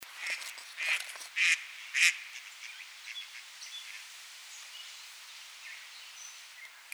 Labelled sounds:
Mallard (Anas platyrhynchos)
- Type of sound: flight call
- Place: W Lancaster, Lancaster Co., Pennsylvania, United States
- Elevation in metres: 130
- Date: 2012-05-10 07:15
- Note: Natural vocalization from a pair flying over suburban neighborhood. Female gave louder, raspier quacks, male gave quieter quacks. Flying just over canopy height